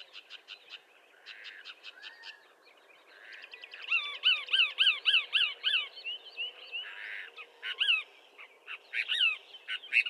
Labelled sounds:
Cassin's Kingbird (Tyrannus vociferans)
- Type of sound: dawn song